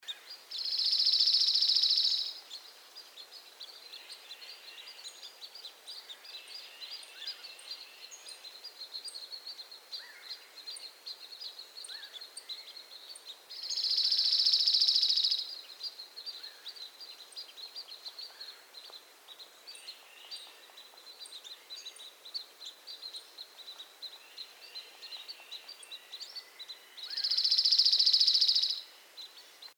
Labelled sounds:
Dark-eyed Junco (Junco hyemalis)
- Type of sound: song
- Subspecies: townsendi
- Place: La Corona Arriba, Sierra San Pedro Martir, Baja California, Mexico
- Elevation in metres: 2300
- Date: 2001-06-15 08:10